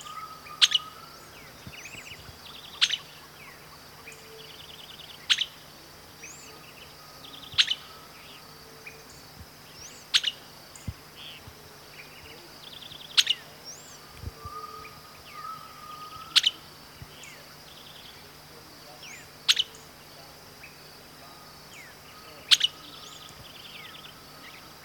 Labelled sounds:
Streaked Flycatcher (Myiodynastes maculatus)
- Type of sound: call